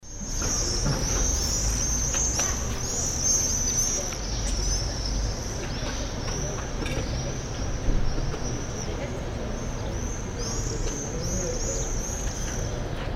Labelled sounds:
Common Swift (Apus apus)
- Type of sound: call
- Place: Irun, Gipuzkoa, Euskadi, Spain
- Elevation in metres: 10
- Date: 2016-07-04 10:45